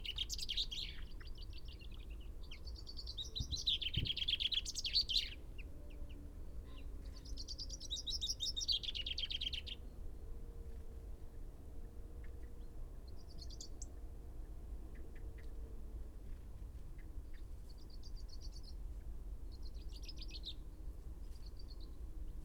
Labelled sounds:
Common Chaffinch (Fringilla coelebs)
- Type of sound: call, song
- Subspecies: coelebs
- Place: Great Britain (near Helperthorpe), North Yorkshire, England, United Kingdom
- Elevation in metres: 80
- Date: 2019-02-11 08:00
- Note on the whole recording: Chaffinch song ... call ... not filtered ... parabolic ... background noise